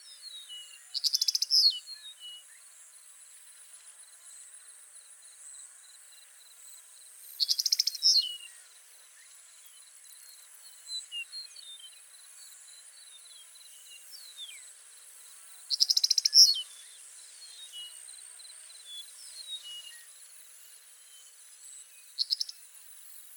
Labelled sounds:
Eastern Meadowlark (Sturnella magna)